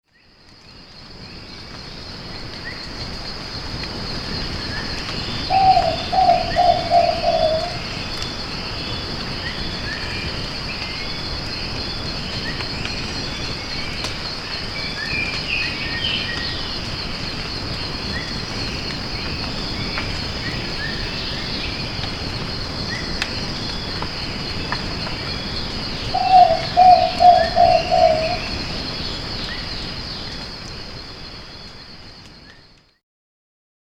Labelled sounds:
Whiskered Pitta (Erythropitta kochi)
- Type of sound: song
- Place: Hamut, Baliuag, Sierra Madre Mountains, Luzon, Philippines
- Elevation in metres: 1200